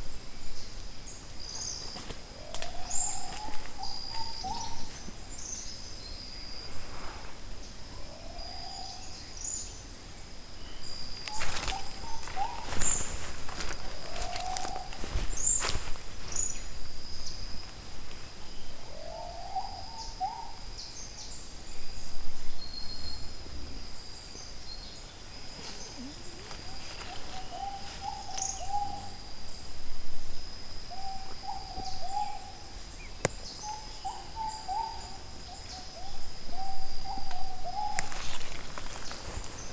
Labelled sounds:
White-ruffed Manakin (Corapipo altera)
- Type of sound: call